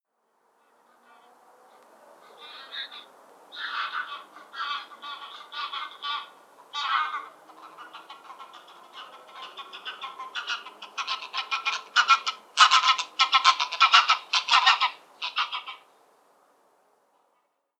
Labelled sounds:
Greylag Goose (Anser anser)
- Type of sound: flight call
- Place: Arnhem, Arnhem, Gelderland, Netherlands
- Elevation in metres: 10
- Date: 2019-02-18 21:36